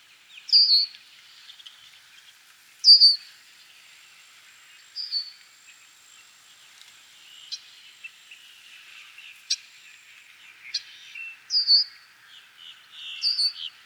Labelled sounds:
Red-winged Blackbird (Agelaius phoeniceus)